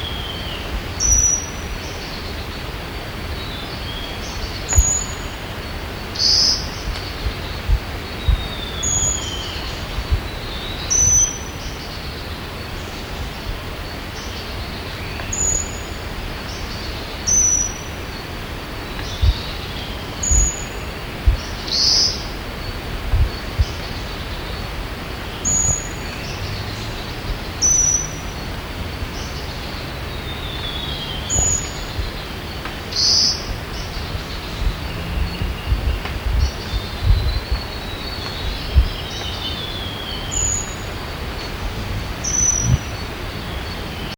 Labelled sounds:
Pygmy Cupwing (Pnoepyga pusilla)
- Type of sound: song